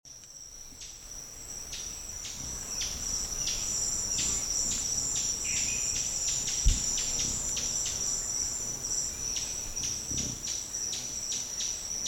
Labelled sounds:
Fiery Topaz (Topaza pyra)